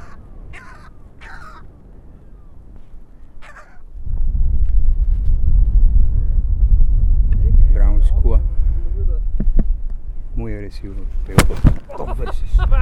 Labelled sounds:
Brown Skua (Stercorarius antarcticus)
- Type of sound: alarm call